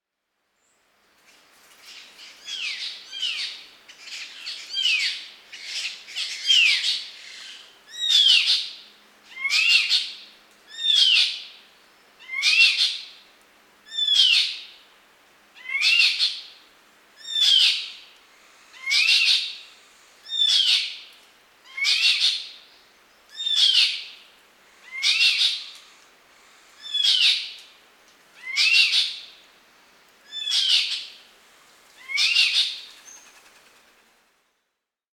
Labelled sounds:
Black-bellied Cuckooshrike (Edolisoma montanum)
- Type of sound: song
- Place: near Kumul Lodge, Enga province, Papua New Guinea
- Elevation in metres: 2400
- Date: 2012-07-24 08:00